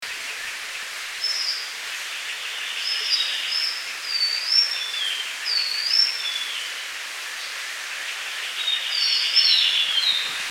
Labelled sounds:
Mountain Wagtail (Motacilla clara)
- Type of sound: song
- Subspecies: torrentium
- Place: Zomba Plateau, Southern Region, Malawi
- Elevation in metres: 1500
- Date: 2015-12-09 06:31